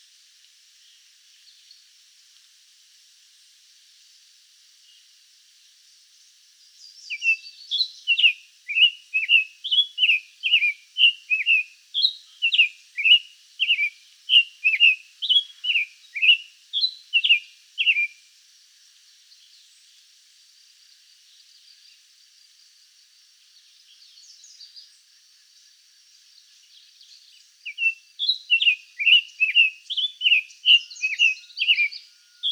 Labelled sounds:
Summer Tanager (Piranga rubra)
- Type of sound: song